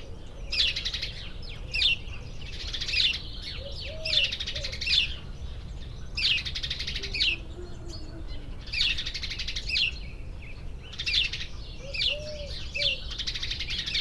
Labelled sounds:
House Sparrow (Passer domesticus)
- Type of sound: call